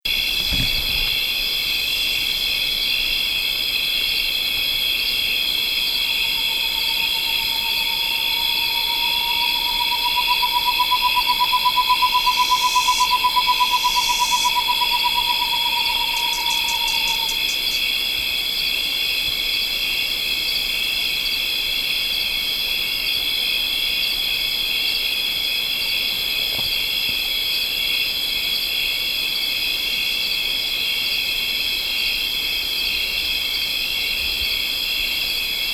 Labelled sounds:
Rufescent Screech Owl (Megascops ingens)
- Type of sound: song
- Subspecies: ingens
- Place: La Yunga; on road Vallegrande - Masicurí, Santa Cruz, Bolivia
- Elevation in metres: 1800
- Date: 2018-02-26 21:30